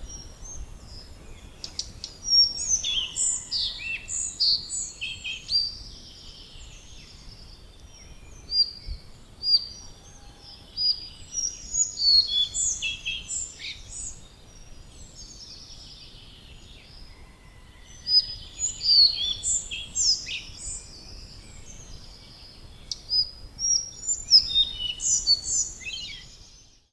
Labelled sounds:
Collared Flycatcher (Ficedula albicollis)